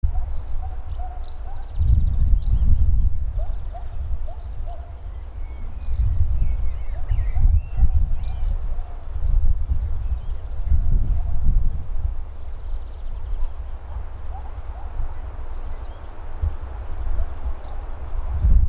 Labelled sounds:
Common House Martin (Delichon urbicum)
- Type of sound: flight call
- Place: lora del río, sevilla, andalucía, Spain
- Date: 2014-04-19
- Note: House martin songscape. There are houses near. Mediterranean mixed forest with Olea Europaea, Pinus Pinea and Quercus Spp, with bush of Cistus Spp., Mirtus comunis and another species. Songscape de avión común. Hay casas cerca. Bosque mediterráneo de pinos, olivos y encinas mezclado con matorral de jara, mirto y otras especies